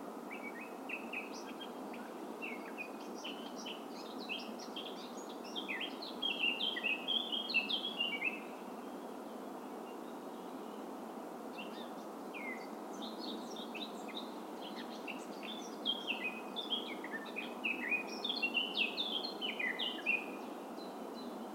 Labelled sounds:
Eurasian Blackcap (Sylvia atricapilla)
- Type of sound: song